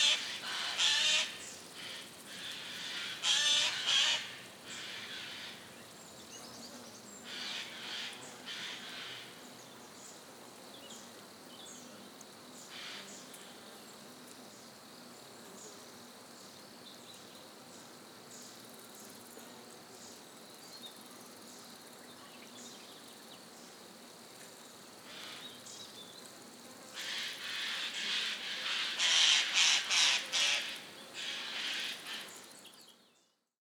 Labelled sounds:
Eurasian Jay (Garrulus glandarius)
- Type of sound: call